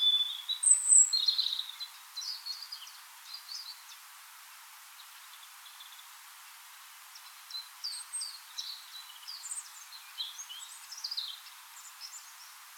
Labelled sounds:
European Robin (Erithacus rubecula)
- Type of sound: song